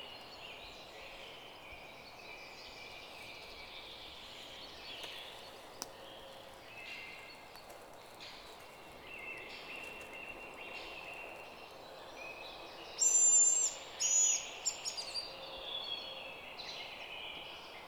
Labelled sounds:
Hazel Grouse (Tetrastes bonasia)
- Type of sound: song